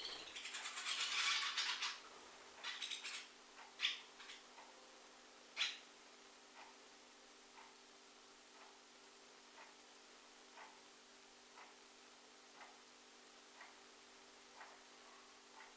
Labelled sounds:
Barn Swallow (Hirundo rustica)